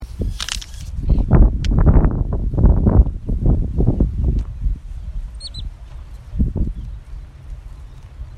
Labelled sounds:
Wood Sandpiper (Tringa glareola)
- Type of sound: call
- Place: Yancheng Shi, Jiangsu Sheng, China
- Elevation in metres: 10
- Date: 2019-04-20 12:00